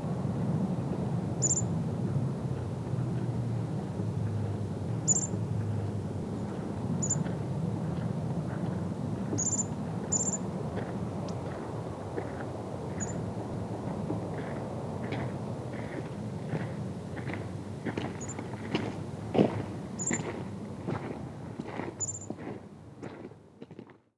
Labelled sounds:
American Bushtit (Psaltriparus minimus)
- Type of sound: song